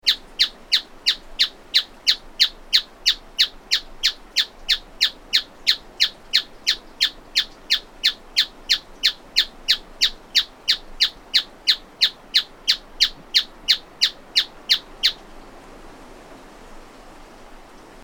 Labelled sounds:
Rock Tapaculo (Scytalopus petrophilus)
- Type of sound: song
- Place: Santana do Riacho, Minas Gerais, Brazil
- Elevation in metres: 1100
- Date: 2016-10-02 10:30